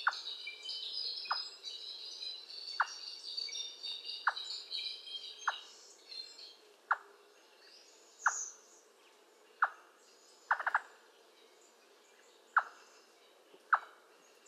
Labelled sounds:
Mountain Trogon (Trogon mexicanus)
- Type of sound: call